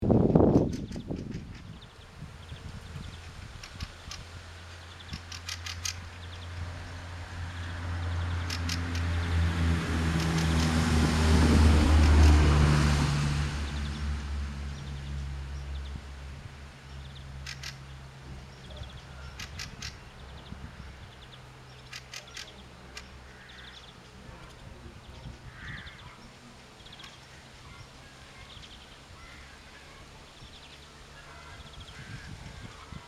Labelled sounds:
Fieldfare (Turdus pilaris)
- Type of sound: song
- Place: Toky, Pidvolochys'kyi district, Ternopil's'ka oblast, Ukraine
- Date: 2020-06-05 12:43